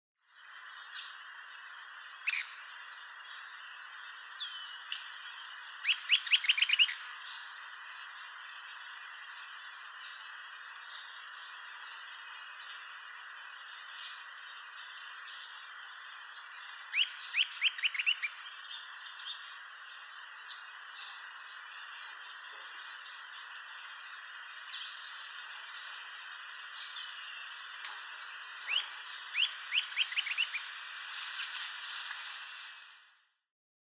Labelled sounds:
Sooty-headed Tyrannulet (Phyllomyias griseiceps)
- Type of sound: song
- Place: Spa ambiental los Alpes, El Totumo, Ibagué, Tolima, Colombia
- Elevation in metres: 950
- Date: 2017-07-18 13:25